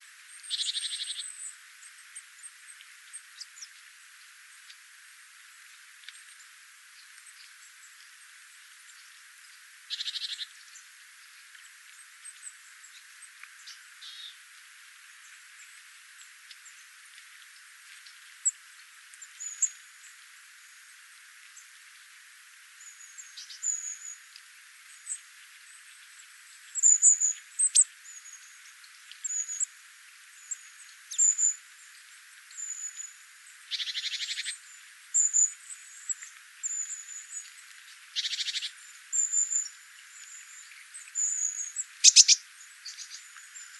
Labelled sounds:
Eurasian Blue Tit (Cyanistes caeruleus)
- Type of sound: call
- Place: Augsburg, Lech km 47, 0--km 50, 4, Germany
- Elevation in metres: 500
- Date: 2013-11-30 08:30
- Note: It was in a flock of 40 birds of different Tits and Regulus regulus - in mixed forest, at the riverside of Lech - the birds moved above this path for feeding. Cyanistes caeruleus, call-0:00,0:09,0:33,0:38 - Long-tailed Tit!,call[0:22 to end] - at 0:18,0:19,0:25 call Long-tailed Tit -- the tup-calls at 0:04, 0:06, 0:16, 0:24 is Aegithalos caudatus, too. - between 0:02-0:21 (background) Blue Tit ----the same flock is also XC156300, XC156419, XC156302, XC156301, XC156304